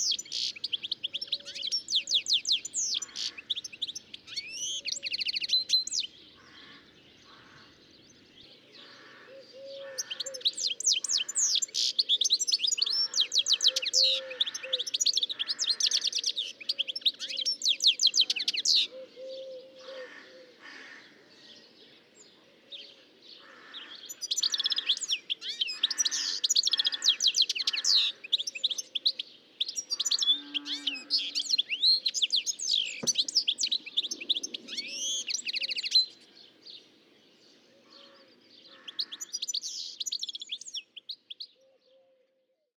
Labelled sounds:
European Goldfinch (Carduelis carduelis)
- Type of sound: song